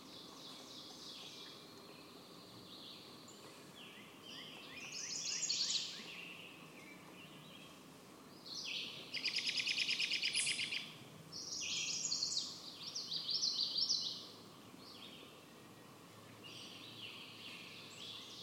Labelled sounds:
Chestnut-sided Warbler (Setophaga pensylvanica)
- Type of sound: song